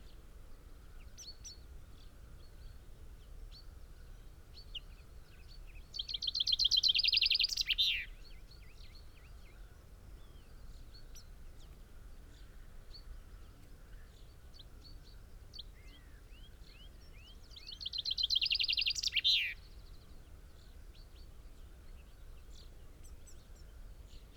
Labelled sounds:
Common Chaffinch (Fringilla coelebs)
- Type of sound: song